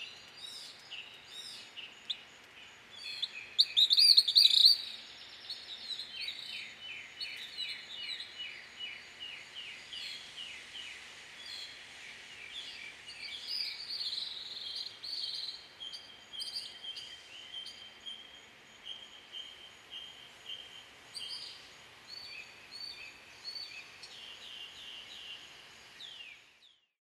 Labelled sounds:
Grey Kingbird (Tyrannus dominicensis)
- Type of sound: dawn song